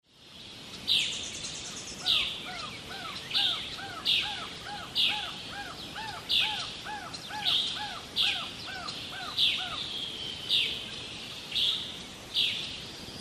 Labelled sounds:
Ecuadorian Trogon (Trogon mesurus)
- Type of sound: song
- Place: Reserva Natural La Ceiba (Zapotillo - Loja) El Oro de Pilares, Ecuador
- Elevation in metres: 380
- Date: 2015-04-19 08:30